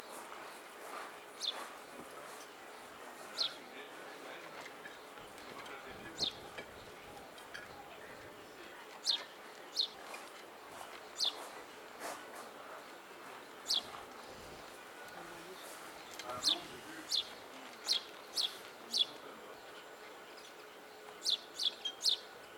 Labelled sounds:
House Sparrow (Passer domesticus)
- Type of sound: call
- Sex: male
- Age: adult
- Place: Arrondissement de Quimper (near Fouesnant), Finistère, Bretagne, France
- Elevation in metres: 10
- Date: 2023-05-23 13:19